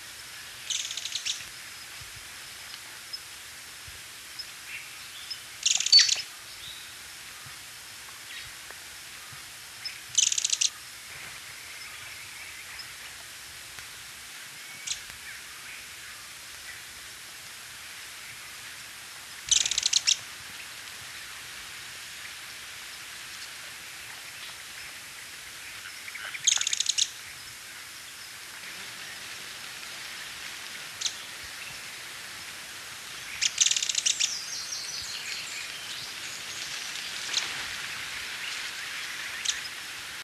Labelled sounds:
Minas Gerais Tyrannulet (Phylloscartes roquettei)